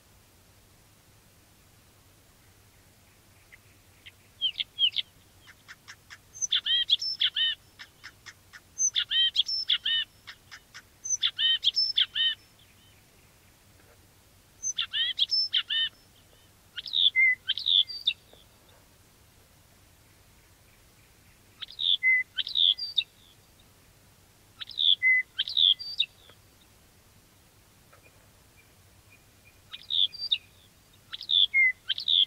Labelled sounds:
Blyth's Reed Warbler (Acrocephalus dumetorum)